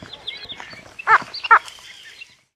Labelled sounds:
Squacco Heron (Ardeola ralloides)
- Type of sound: call, flight call, taking off
- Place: Vauvert, Gard, Occitanie, France
- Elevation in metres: 0
- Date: 2017-07-29 08:00